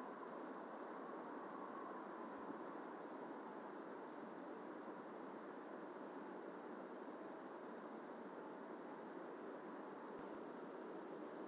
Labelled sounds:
Tawny Owl (Strix aluco)
- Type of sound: song